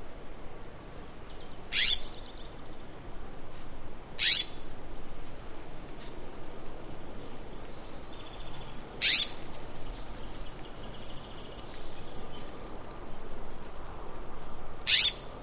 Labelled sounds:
California Scrub Jay (Aphelocoma californica)
- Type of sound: call